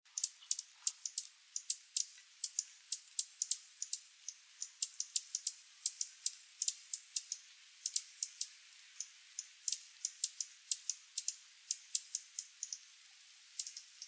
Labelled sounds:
Anna's Hummingbird (Calypte anna)
- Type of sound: call
- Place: Portal, Arizona, United States
- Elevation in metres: 1400
- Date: 2012-11-02 06:26
- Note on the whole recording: a migrant or winterer at this location; two birds calling